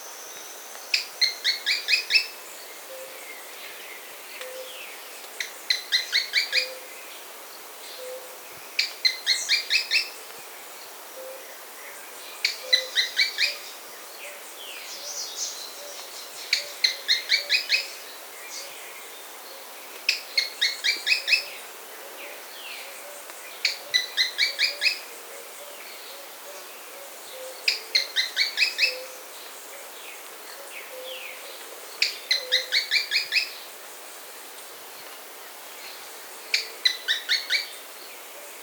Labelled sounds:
Pearly-vented Tody-Tyrant (Hemitriccus margaritaceiventer)